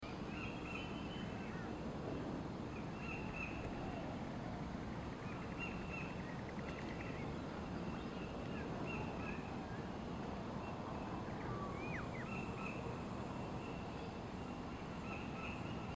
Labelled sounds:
Torresian Kingfisher (Todiramphus sordidus)
- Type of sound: call
- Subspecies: sordidus
- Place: Tweed Heads South, New South Wales, Australia
- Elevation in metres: 0
- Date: 2014-12-30 07:00
- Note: A bird calling from mangroves